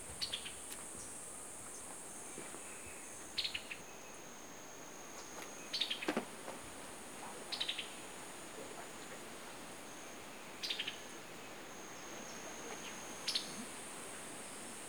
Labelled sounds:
Summer Tanager (Piranga rubra)
- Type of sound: call
- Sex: male
- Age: juvenile
- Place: Guaibacoa (near Chipare), Colina, Falcón, Venezuela
- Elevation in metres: 400
- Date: 2024-01-20 12:30